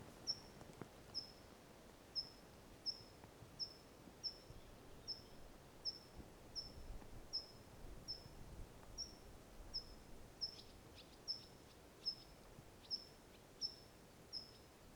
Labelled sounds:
Tree Pipit (Anthus trivialis)
- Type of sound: alarm call
- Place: Gmina Osieczna (near Osieczna), leszczyński, Wielkopolskie, Poland
- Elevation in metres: 80
- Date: 2021-07-21 18:55